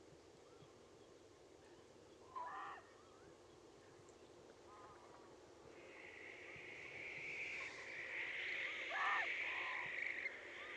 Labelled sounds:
Western Barn Owl (Tyto alba)
- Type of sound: call
- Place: Wicken Fen, Cambridgeshire, England, United Kingdom
- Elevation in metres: 0
- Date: 2020-05-16 21:50
- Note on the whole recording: Probably a family group